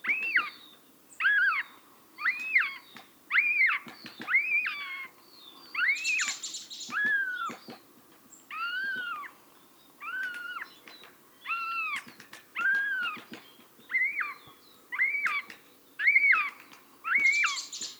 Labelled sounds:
Eurasian Jay (Garrulus glandarius)